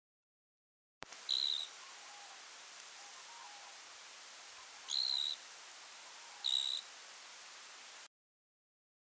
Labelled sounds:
Great Grey Shrike (Lanius excubitor)
- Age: adult
- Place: Gmina Kórnik, Poznański, Wielkopolskie, Poland
- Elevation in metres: 80
- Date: 2020-09-06 18:30